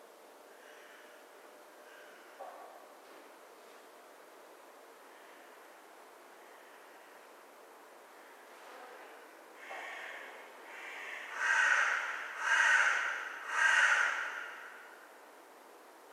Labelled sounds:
Hooded Crow (Corvus cornix)